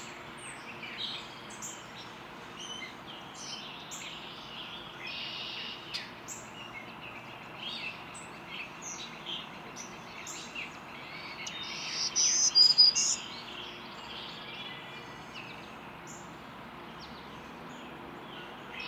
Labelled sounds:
Black-throated Green Warbler (Setophaga virens)
- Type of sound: song